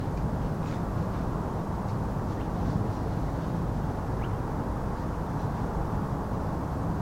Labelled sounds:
Spotted Crake (Porzana porzana)
- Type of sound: nocturnal flight call
- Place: Mouroux, Seine-et-Marne, Île-de-France, France
- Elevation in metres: 140
- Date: 2022-04-09 00:30